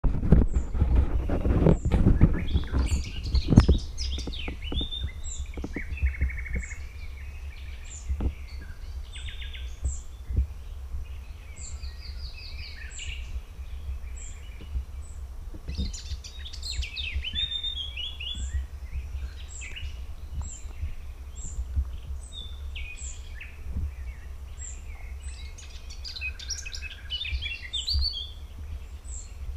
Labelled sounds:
Eurasian Blackcap (Sylvia atricapilla)
- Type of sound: song
- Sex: male
- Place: observatorio del acebrón, el rocío, huelva, andalucía, Spain
- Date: 2014-04-27
- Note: Near a brook with many trees and brackens. Cerca de un pequeño arroyo con grandes helechos y varias especies de árboles